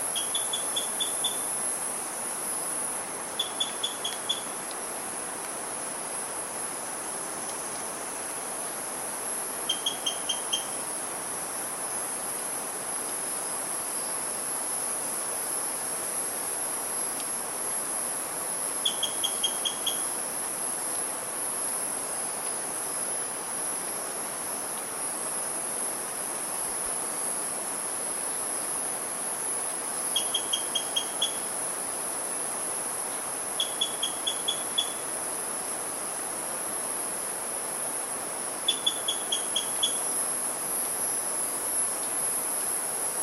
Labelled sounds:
Scale-crested Pygmy Tyrant (Lophotriccus pileatus)